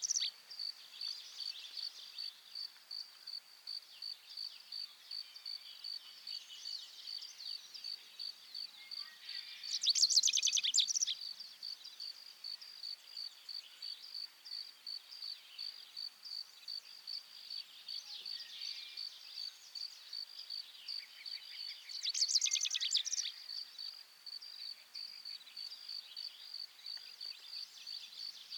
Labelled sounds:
Rufous-crowned Sparrow (Aimophila ruficeps)
- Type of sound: song